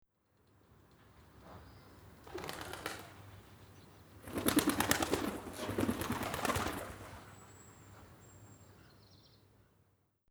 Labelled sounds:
Rock Dove (Columba livia)
- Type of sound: wing noise
- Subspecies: domestica
- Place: Walheim, Baden-Württemberg, Germany
- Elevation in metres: 180
- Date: 2015-09-20
- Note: 3 Feral Pigeons. Wing noise during take-off. Early morning in village